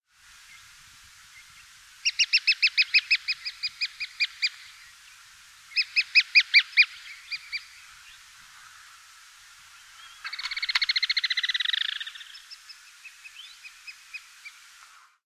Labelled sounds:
Common Miner (Geositta cunicularia)
- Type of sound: call
- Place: Pomacocha Lake, Junín, Peru
- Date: 2008-08-08 07:45
- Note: ID certainty 100%. (Archiv. tape 539 side A track 34 seq. A)